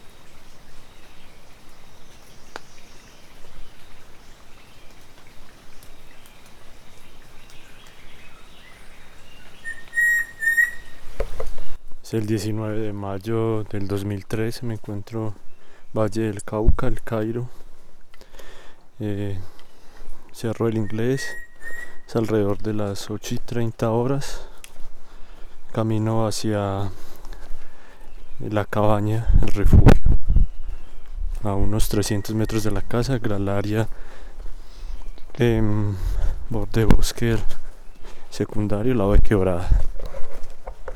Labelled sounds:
Yellow-breasted Antpitta (Grallaria flavotincta)
- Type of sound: song